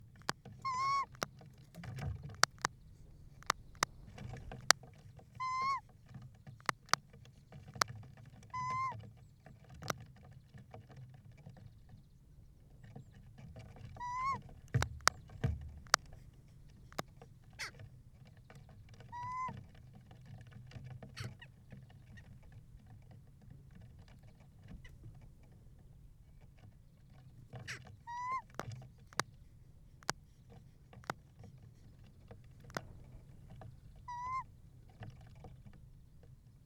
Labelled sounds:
Tawny Owl (Strix aluco)
- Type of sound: alarm call
- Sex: female
- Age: adult
- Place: near Hessay, York, England, United Kingdom
- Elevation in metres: 20
- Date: 2021-03-28 07:00
- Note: quiet call & bill snapping in nest response to visiting Western Jackdaw, probably after first egg laid; very close, mic next to bird, unmodified recording